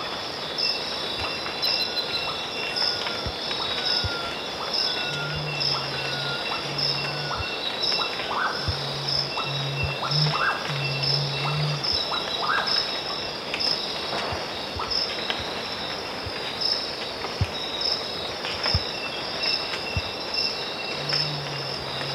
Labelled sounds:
Bare-faced Curassow (Crax fasciolata)
- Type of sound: song